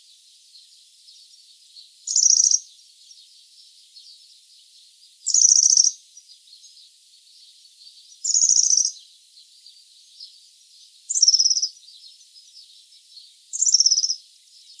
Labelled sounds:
European Serin (Serinus serinus)
- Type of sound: call, song
- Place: Grosseto, Provincia di Grosseto, Toscana, Italy
- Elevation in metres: 0
- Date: 2015-06-30 05:30